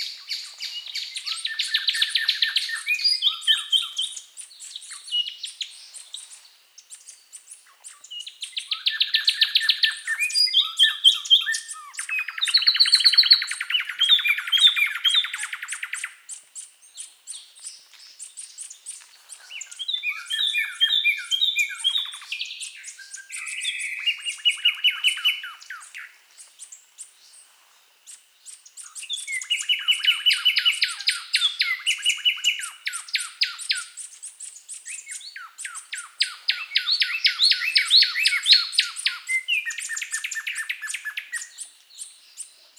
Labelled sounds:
Sepia-brown Wren (Cinnycerthia olivascens)